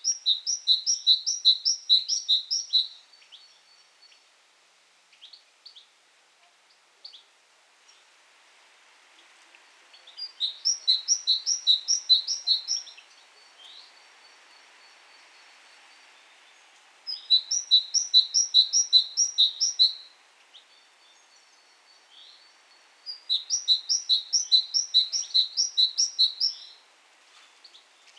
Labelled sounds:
Great Tit (Parus major)
- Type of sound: song